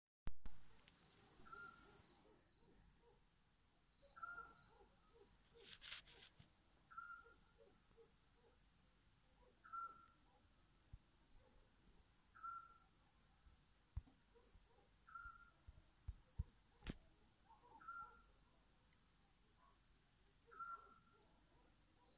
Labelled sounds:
Eurasian Scops Owl (Otus scops)
- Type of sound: call
- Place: Albeștii Pământeni, Comuna Albeștii de Argeș, Județul Argeș, Romania
- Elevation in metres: 500
- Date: 2020-05-09 22:30